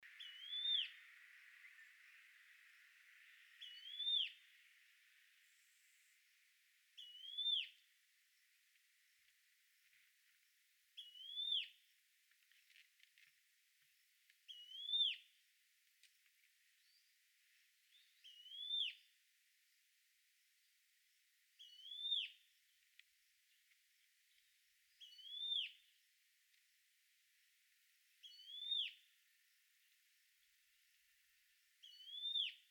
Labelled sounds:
Stripe-backed Antbird (Myrmorchilus strigilatus)
- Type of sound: call
- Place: Santa Barbara, Jujuy, Argentina
- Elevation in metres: 420
- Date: 2017-06-27 18:30